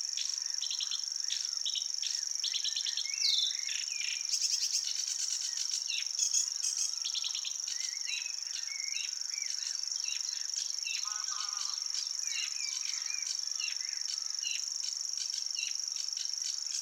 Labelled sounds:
Common Grasshopper Warbler (Locustella naevia)
- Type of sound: song